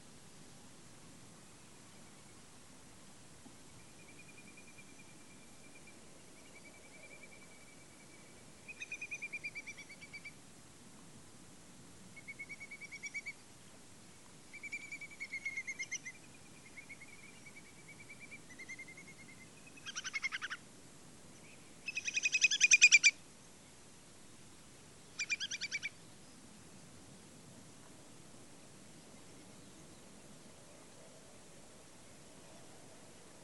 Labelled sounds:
Eurasian Whimbrel (Numenius phaeopus)
- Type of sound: nocturnal flight call
- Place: Coddstown, Wexford, County Wexford, Ireland
- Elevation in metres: 0
- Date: 2022-04-27 00:00